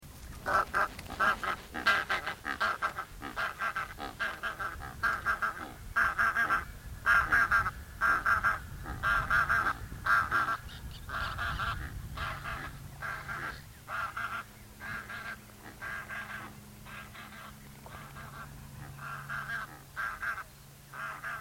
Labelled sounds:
Cape Barren Goose (Cereopsis novaehollandiae)
- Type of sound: alarm call, flight call
- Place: Point Wilson, Victoria, Australia
- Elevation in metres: 0
- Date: 2022-07-09 13:00
- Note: A pair of birds calling on the ground and then continuing to call while flying